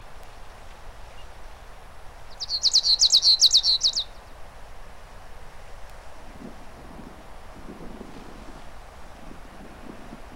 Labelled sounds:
Stripe-tailed Yellow Finch (Sicalis citrina)
- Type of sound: song
- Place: Gran Sabana northern side, Bolivar, Venezuela
- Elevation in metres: 1100
- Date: 2002-07-29 08:00
- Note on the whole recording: ID certainty 100%. (Archiv. tape 155 side B track 13 seq. A)